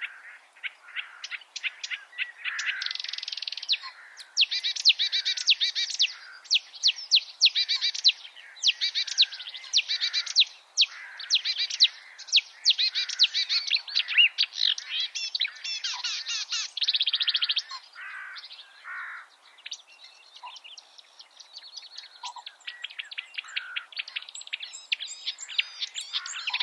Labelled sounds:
Marsh Warbler (Acrocephalus palustris)
- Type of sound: song